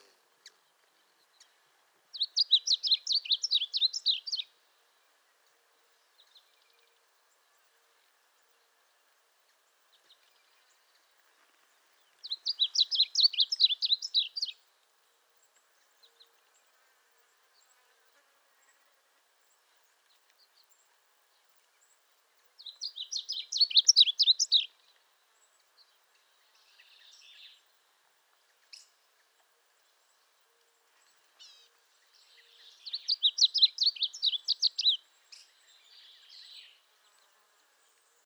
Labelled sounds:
Varied Bunting (Passerina versicolor)
- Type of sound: song